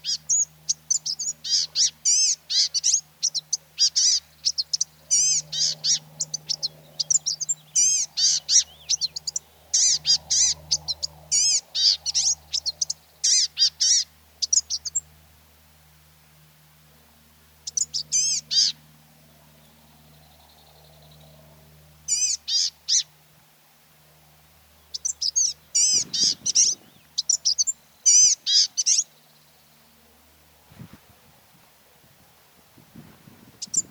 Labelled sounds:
Blue-grey Gnatcatcher (Polioptila caerulea)
- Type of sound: song